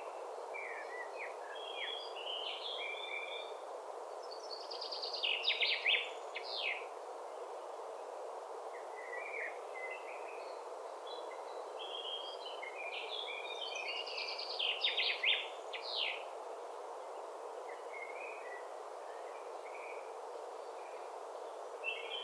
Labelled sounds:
Common Chaffinch (Fringilla coelebs)
- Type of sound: song